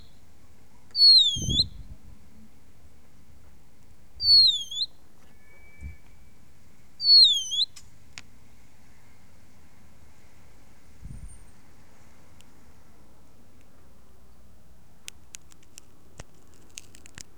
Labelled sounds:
Band-winged Nightjar (Systellura longirostris)
- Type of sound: song